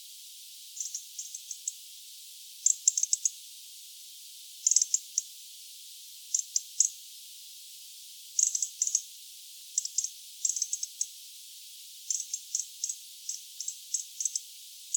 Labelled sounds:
European Robin (Erithacus rubecula)
- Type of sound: call